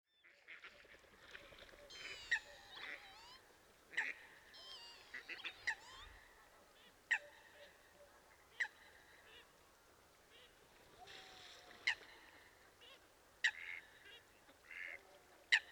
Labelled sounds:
Eurasian Coot (Fulica atra)
- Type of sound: call
- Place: Hornborgasjön, Västra Götaland, Sweden
- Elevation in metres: 120
- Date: 2016-04-23 18:52
- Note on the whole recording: Recorded with Telinga SSM